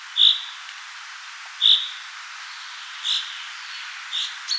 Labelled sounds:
Common Chaffinch (Fringilla coelebs)
- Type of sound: call, song
- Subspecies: coelebs
- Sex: male
- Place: Kuligow, Mazowieckie region, Poland
- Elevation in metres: 90
- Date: 2012-05-12 14:51
- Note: so-called "rain call" of a male Chaffinch, followed by a "pink" call. The rain call is sometimes used as a replacement song